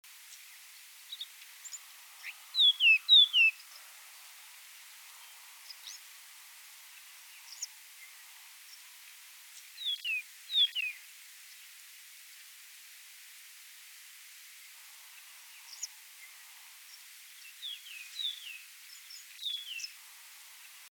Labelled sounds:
Kalahari Scrub Robin (Cercotrichas paena)
- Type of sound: call
- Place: Red Sounds Country Lodge, Gamagara Local Municipality, Kalahari District Council, Northern Cape, South Africa
- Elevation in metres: 1400
- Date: 2019-10-27 07:37